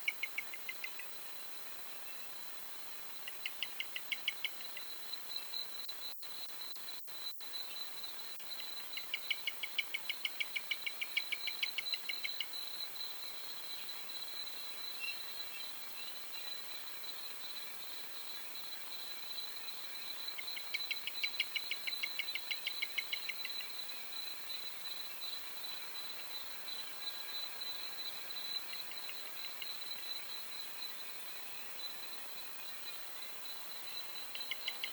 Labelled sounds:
Crested Honey Buzzard (Pernis ptilorhynchus)